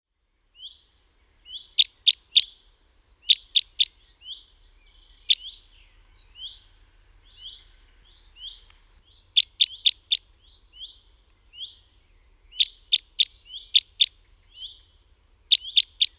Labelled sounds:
Red Crossbill (Loxia curvirostra)
- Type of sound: call, flight call
- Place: Batteriskoven, Skagen, Frederikshavn Municipality, North Denmark Region, Denmark
- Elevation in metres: 0
- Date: 2023-06-06 07:00
- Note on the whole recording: Green bird, sitting alone calling. Flying off at the end of the recording